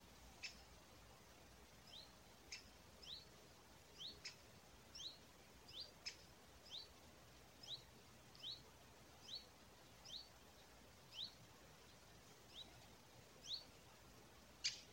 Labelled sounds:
Common Chiffchaff (Phylloscopus collybita)
- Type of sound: call
- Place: Zoljani, Općina Oprisavci, Brodsko-posavska županija, Croatia
- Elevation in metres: 80
- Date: 2020-12-04 10:00